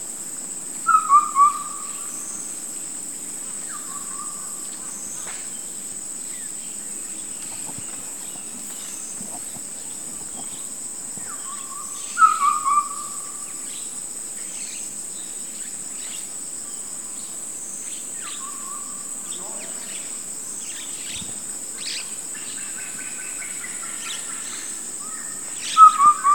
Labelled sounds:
Sunda Scimitar Babbler (Pomatorhinus bornensis)
- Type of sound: song
- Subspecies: occidentalis
- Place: Gunung Arong Forest Reserve, Mersing (near Endau), Johor, Malaysia
- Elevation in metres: 10
- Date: 2019-10-14 18:00